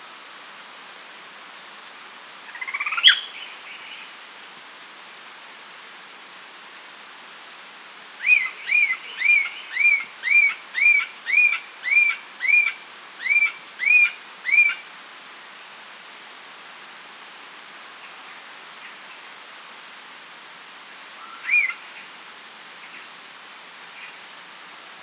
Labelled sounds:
Greyish Mourner (Rhytipterna simplex)